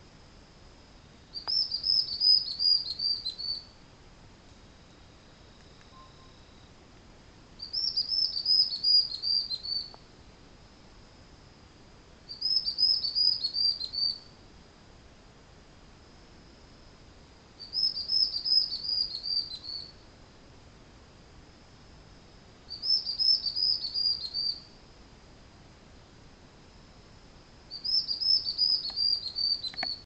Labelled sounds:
White-bibbed Antbird (Myrmoderus loricatus)
- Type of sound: song